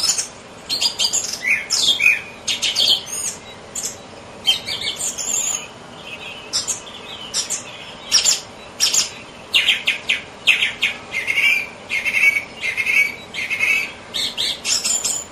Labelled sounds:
Song Thrush (Turdus philomelos)
- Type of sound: song